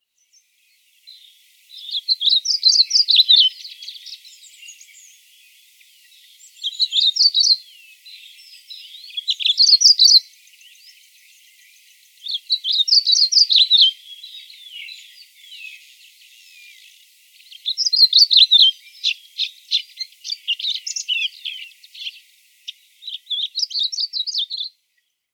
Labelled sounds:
Yellow-bellied Eremomela (Eremomela icteropygialis)
- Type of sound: song
- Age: adult
- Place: Ditsobotla Local Municipality, Ngaka Modiri Molema, North West, South Africa
- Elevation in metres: 1500
- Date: 2020-11-20 05:30
- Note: Calling from thick growth alongside road. Amplification Peak -3.0dB, Noise Reduction 6dB, Spectral delete applied